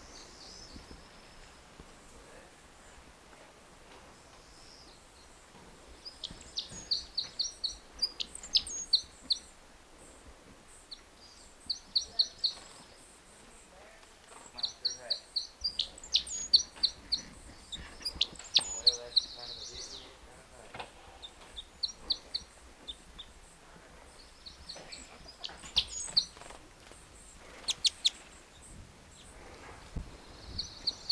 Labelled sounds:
Red Crossbill (Loxia curvirostra)